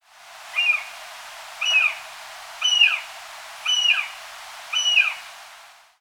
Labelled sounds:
Northern Goshawk (Accipiter gentilis)
- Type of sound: call
- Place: Levanger, Nord-Trøndelag, Norway
- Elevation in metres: 60
- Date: 2015-03-14 13:00